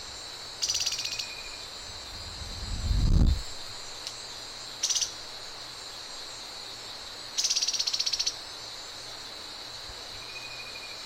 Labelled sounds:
Grey-bellied Antbird (Ammonastes pelzelni)
- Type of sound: call